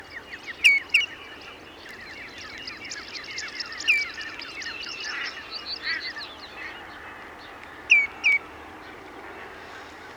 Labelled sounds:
Common Greenshank (Tringa nebularia)
- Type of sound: call
- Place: Arrondissement d'Arles (near Arles), Bouches-du-Rhone, Provence-Alpes-Côte d'Azur, France
- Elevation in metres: 0
- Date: 2023-04-07 08:30